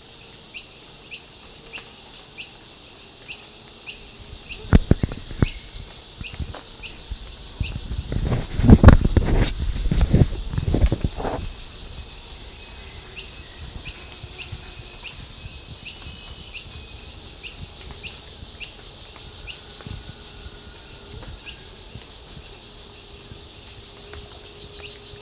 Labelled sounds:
Long-billed Hermit (Phaethornis longirostris)
- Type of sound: song